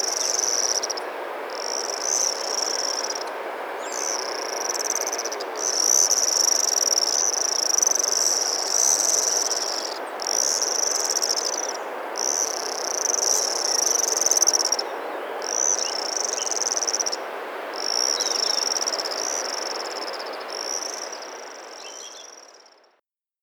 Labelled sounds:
White-tipped Swift (Aeronautes montivagus)
- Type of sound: flight call